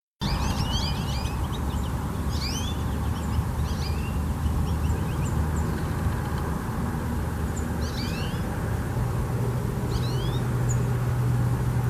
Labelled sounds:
American Goldfinch (Spinus tristis)
- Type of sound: alarm call, call, flight call
- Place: Donut Bay, Wellington, Sumner County, Kansas, United States
- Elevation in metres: 360
- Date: 2019-02-01 21:35